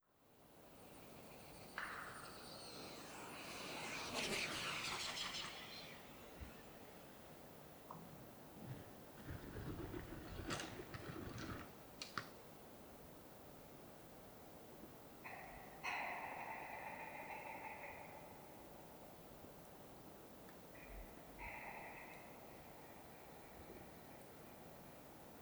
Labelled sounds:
Willow Ptarmigan (Lagopus lagopus)
- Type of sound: song
- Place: Krokträsket, Juktådalen, Sorsele, Sweden
- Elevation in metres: 500
- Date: 2019-04-11 04:00
- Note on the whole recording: Inflying birds at lek site pre-dawn